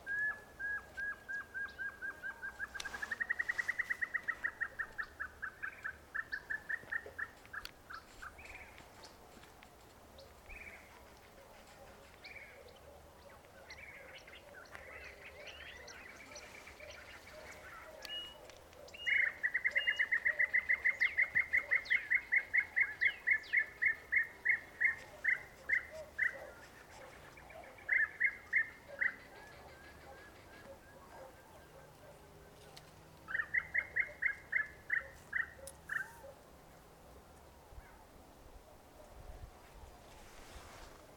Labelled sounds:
Lesser Ground Cuckoo (Morococcyx erythropygus)
- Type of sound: song, duetting
- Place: San Antonio de Oriente, Departamento de Francisco Morazán, Honduras
- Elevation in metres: 750
- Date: 2016-12-29 09:00